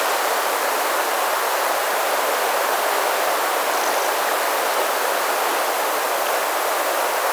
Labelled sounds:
Mistle Thrush (Turdus viscivorus)
- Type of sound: nocturnal flight call
- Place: Isle of Wight (near Ventnor), England, United Kingdom
- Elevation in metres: 40
- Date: 2023-03-28 02:25